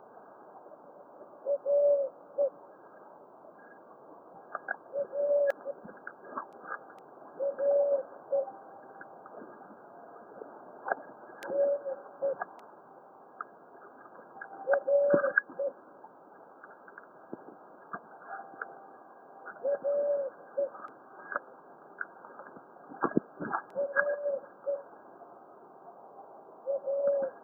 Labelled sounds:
Eurasian Collared Dove (Streptopelia decaocto)
- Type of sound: song